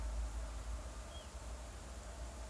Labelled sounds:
Little Ringed Plover (Charadrius dubius)
- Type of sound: nocturnal flight call
- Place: Szczucin, Małopolskie, Poland
- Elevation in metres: 170
- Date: 2022-04-30 01:44
- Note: Little ringed plover?